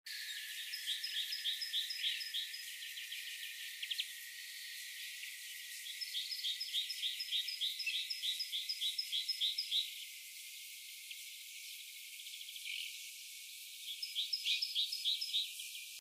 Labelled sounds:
Great Tit (Parus major)
- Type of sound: song
- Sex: male
- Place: parque del alamillo, sevilla, andalucía, Spain
- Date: 2015-03-14